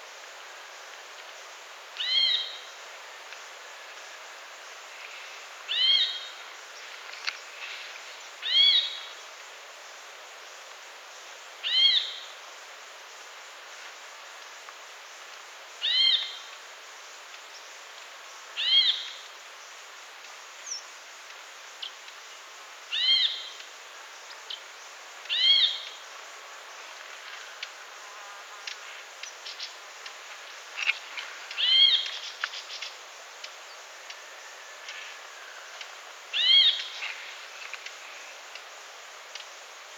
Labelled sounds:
Chestnut-vented Nuthatch (Sitta nagaensis)
- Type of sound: call
- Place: Mount Victoria, Myanmar
- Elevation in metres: 2350
- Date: 2019-11-20 16:13